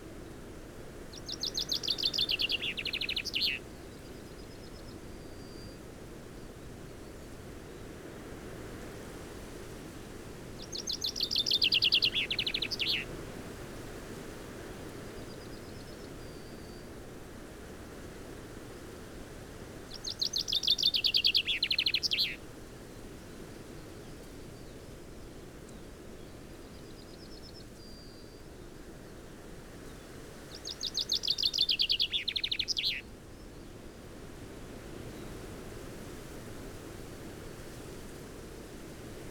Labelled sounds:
Common Chaffinch (Fringilla coelebs)
- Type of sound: song